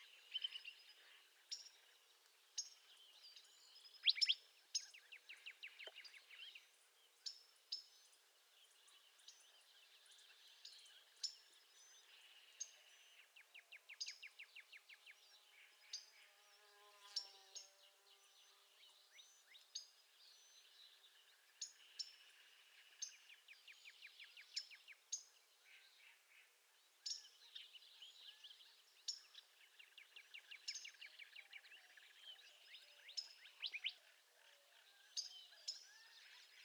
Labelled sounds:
Curve-billed Thrasher (Toxostoma curvirostre)
- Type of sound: call